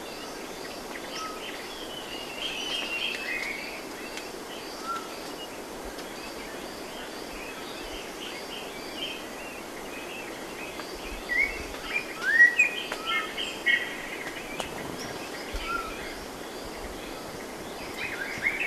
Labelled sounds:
Tanzanian Illadopsis (Illadopsis distans)
- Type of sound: song